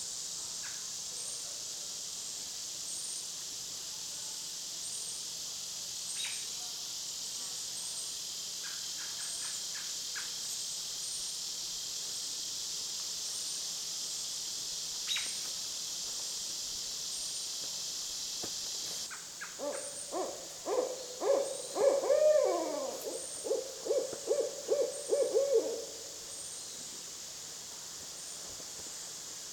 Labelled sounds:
Barred Owl (Strix varia)
- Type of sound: call